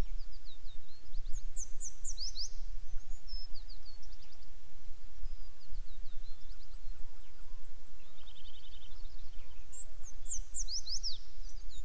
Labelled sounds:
American Yellow Warbler (Setophaga aestiva)
- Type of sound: song